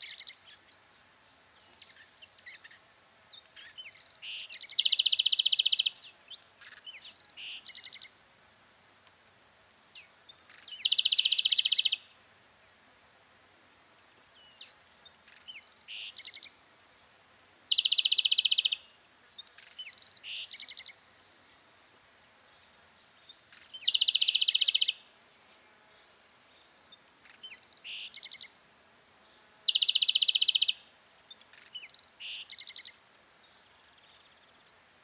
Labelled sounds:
Rufous-winged Sparrow (Peucaea carpalis)
- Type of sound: song